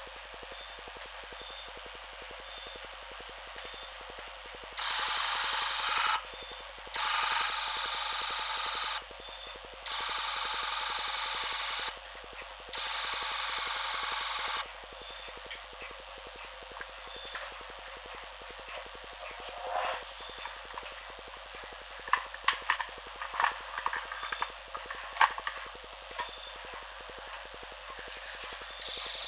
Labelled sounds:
Ferdinand's Bush-cricket (Rhacocleis ferdinandi)
- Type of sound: calling song